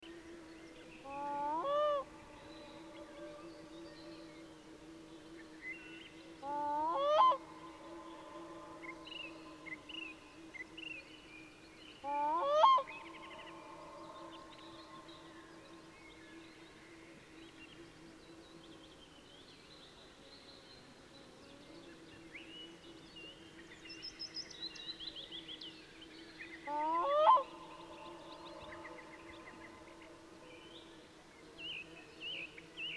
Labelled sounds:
Black-throated Loon (Gavia arctica)
- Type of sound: call
- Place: Björsjön, Hjo Västergötland, Sweden
- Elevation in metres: 190
- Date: 2014-05-17 21:08
- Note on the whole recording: Probably call from a lone female